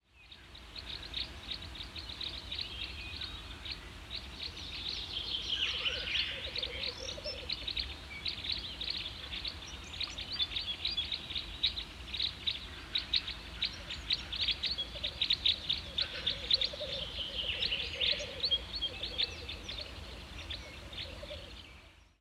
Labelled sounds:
Red Crossbill (Loxia curvirostra)
- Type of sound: flight call
- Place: Stor-Bränntjärnmyran, Vindeln Municipality, Västerbottens län, Sweden
- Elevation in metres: 220
- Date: 2023-06-09 06:00